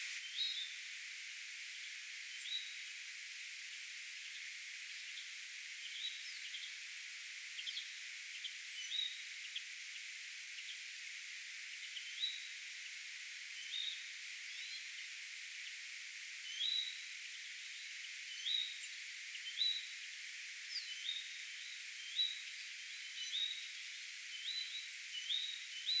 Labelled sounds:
Eurasian Siskin (Spinus spinus)
- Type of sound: call
- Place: Siebentischwald, Augsburg, Bavarian Swabia, Bavaria(katta 1), Germany
- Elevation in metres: 500
- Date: 2016-02-09 16:00